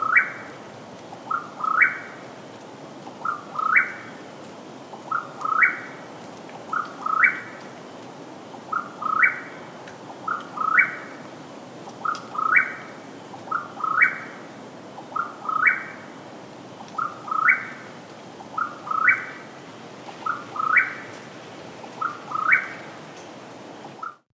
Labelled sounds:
Mexican Whip-poor-will (Antrostomus arizonae)
- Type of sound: song